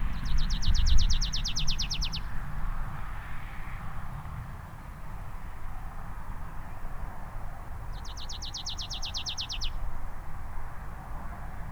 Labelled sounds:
Tree Pipit (Anthus trivialis)
- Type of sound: song